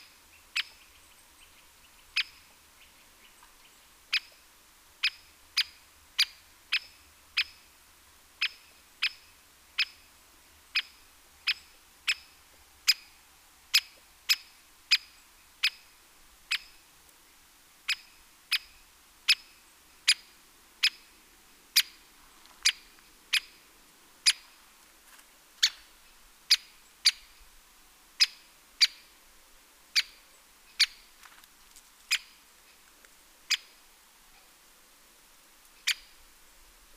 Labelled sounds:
Great Spotted Woodpecker (Dendrocopos major)